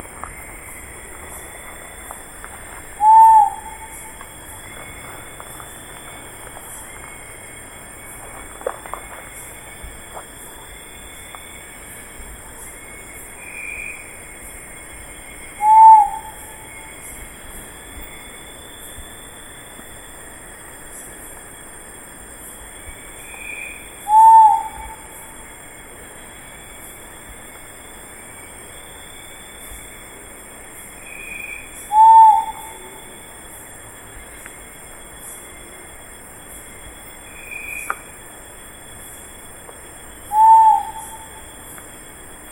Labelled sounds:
Reddish Scops Owl (Otus rufescens)
- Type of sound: song
- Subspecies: rufescens
- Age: adult
- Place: Way Kambas NP, Lampung, Sumatra, Indonesia
- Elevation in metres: 30
- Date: 2016-04-12 09:00